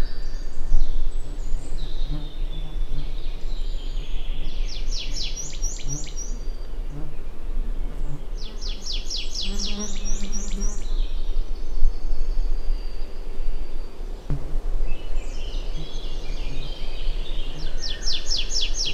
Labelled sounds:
Tree Pipit (Anthus trivialis)
- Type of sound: song